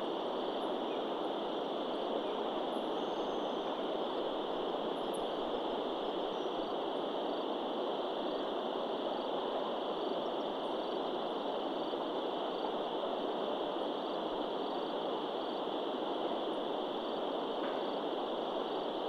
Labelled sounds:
Usambara Eagle-Owl (Bubo vosseleri)
- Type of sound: song